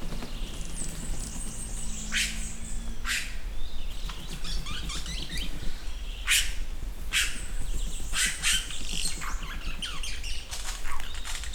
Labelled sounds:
Giant Cowbird (Molothrus oryzivorus)